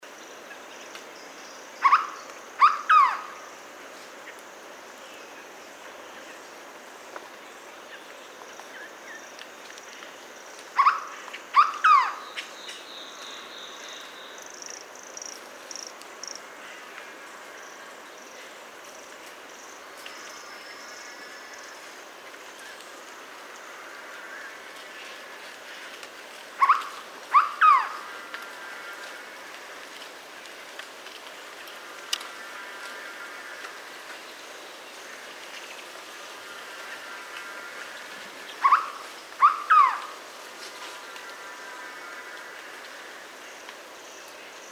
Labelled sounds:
Hooded Berryeater (Carpornis cucullata)
- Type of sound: song
- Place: Parque do Zizo, Sao Paulo state, Brazil
- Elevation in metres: 700
- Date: 2006-11-09 09:55